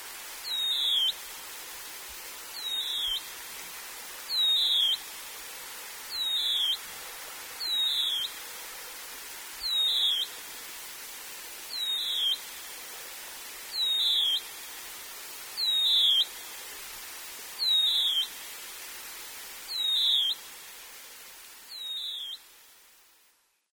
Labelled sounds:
Band-winged Nightjar (Systellura longirostris)
- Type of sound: Song-call